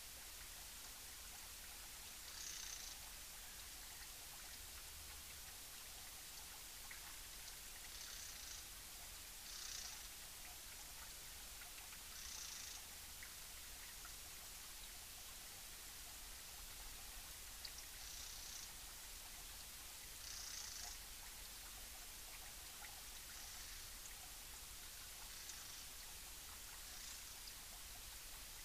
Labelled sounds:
Mistle Thrush (Turdus viscivorus)